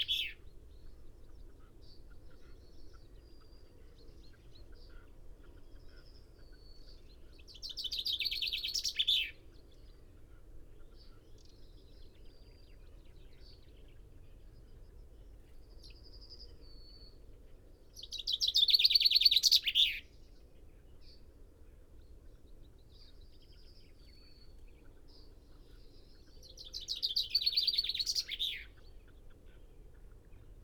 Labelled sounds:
Common Chaffinch (Fringilla coelebs)